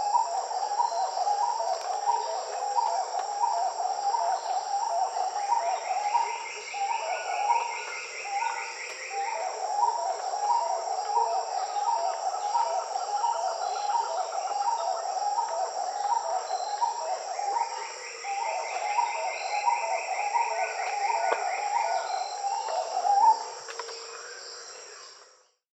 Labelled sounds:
Marbled Wood Quail (Odontophorus gujanensis)